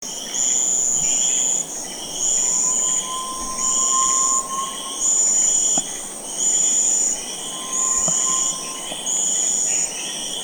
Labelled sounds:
White-throated Tinamou (Tinamus guttatus)
- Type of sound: song
- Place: Cujubim, Rondônia, Brazil
- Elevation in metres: 110
- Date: 2014-11-04 06:30
- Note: FCF1261 - Fonoteca Casa da Floresta